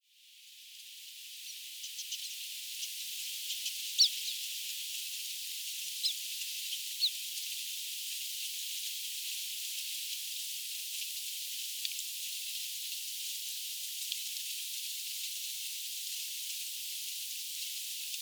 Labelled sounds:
Black Siskin (Spinus atratus)
- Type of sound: begging call, call, foraging calls
- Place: PN Lauca-Las Cuevas, XV Region, Chile
- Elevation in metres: 4500
- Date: 2019-08-03 13:30